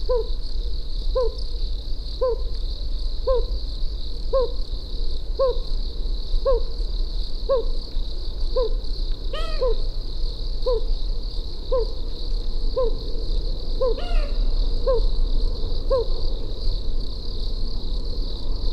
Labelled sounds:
Pallid Scops Owl (Otus brucei)